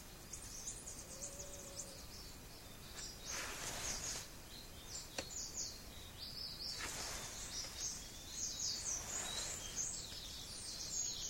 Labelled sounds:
Golden-fronted Whitestart (Myioborus ornatus)
- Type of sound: song
- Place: Santander, Municipio de Vetas, Paramo de Santurban, Colombia
- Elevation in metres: 3500
- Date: 2012-12-01 01:40
- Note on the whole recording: Habitat, Oak Forest